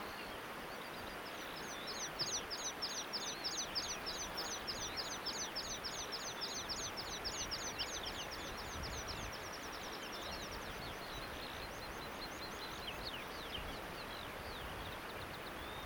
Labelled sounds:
Water Pipit (Anthus spinoletta)
- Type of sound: song
- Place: La Salle-les-Alpes, Hautes-Alpes, Provence-Alpes-Côte d'Azur, France
- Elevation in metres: 2300
- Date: 2019-06-26 08:30